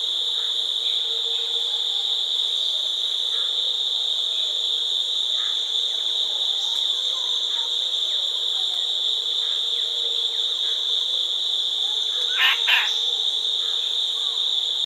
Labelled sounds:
Sulphur-bellied Tyrant-Manakin (Neopelma sulphureiventer)
- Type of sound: song